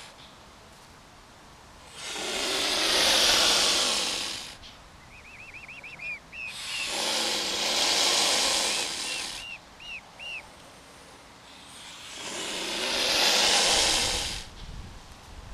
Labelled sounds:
Mute Swan (Cygnus olor)